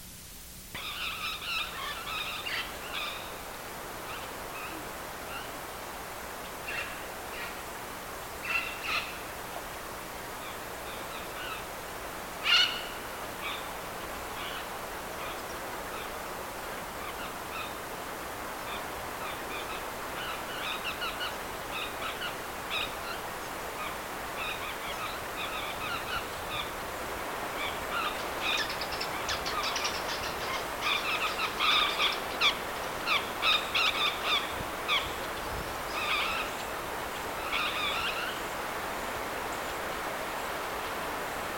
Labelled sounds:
Fuertes's Parrot (Hapalopsittaca fuertesi)
- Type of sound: flight call
- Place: Finca La Judea, Vereda Pedregales Alto, Génova, Quindio, Colombia
- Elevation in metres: 3300
- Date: 2009-04-11 16:00
- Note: OHM060B. 1623. Grupo de 5 individuos en vuelo, en borde de bosque